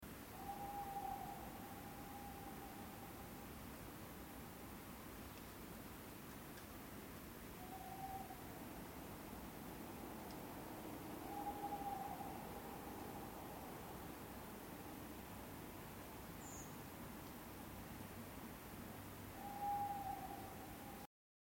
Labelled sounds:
Tawny Owl (Strix aluco)
- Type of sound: song
- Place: Ternand, Rhône, Auvergne-Rhône-Alpes, France
- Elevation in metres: 600
- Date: 2019-02-26 06:30